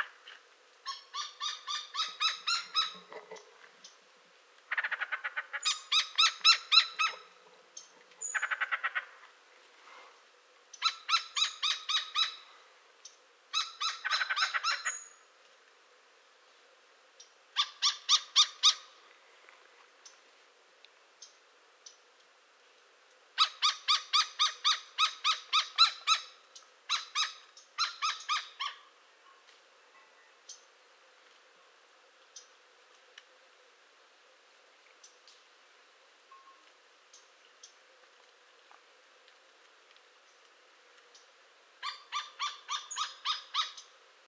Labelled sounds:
Gila Woodpecker (Melanerpes uropygialis)
- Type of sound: call